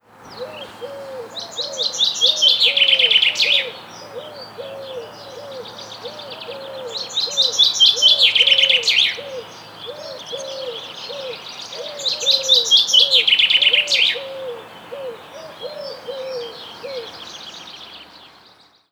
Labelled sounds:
Eurasian Collared Dove (Streptopelia decaocto)
- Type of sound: song
- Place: Liminka, Northern Ostrobothnia, Finland
- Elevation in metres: 10
- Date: 2023-05-14 09:50